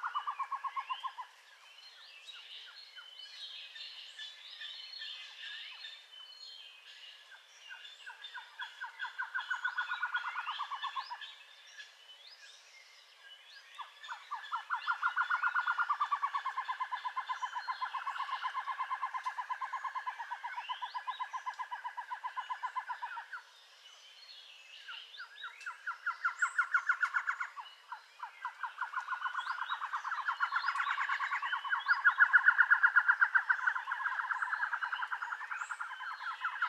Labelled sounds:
Citreoline Trogon (Trogon citreolus)